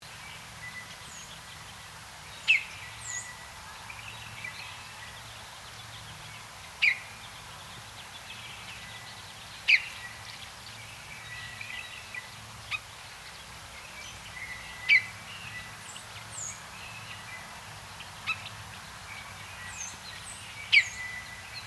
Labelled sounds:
Bullock's Oriole (Icterus bullockii)
- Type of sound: call
- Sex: male
- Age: adult
- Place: Palo Verde Ecological Reserve, Riverside County, California, United States
- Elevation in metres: 90
- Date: 2020-04-01 08:00
- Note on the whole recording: About 20m away in mesquite bosque